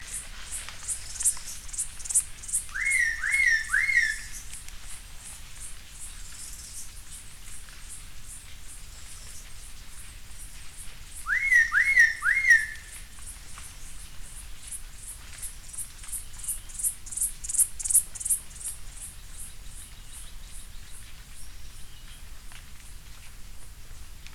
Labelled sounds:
Subtropical Cacique (Cacicus uropygialis)
- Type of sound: song
- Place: San Isidro lodge, Napo, Ecuador
- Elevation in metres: 1800
- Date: 2006-02-19 16:00
- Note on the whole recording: ID certainty 100%. (Archiv. tape 193 side B track 21 seq. A)